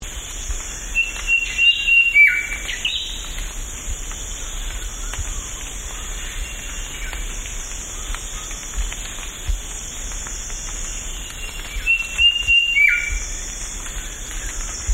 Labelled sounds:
Mangrove Whistler (Pachycephala cinerea)
- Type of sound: song
- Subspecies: butaloides
- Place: Panaitan I, West Java, Indonesia
- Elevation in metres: 0
- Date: 1986-06-25 06:32